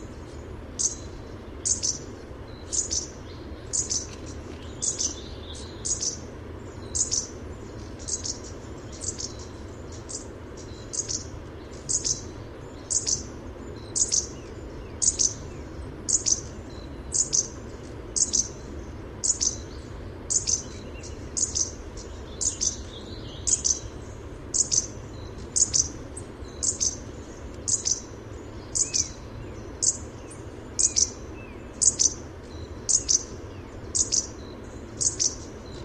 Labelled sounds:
Sparkling Violetear (Colibri coruscans)
- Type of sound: song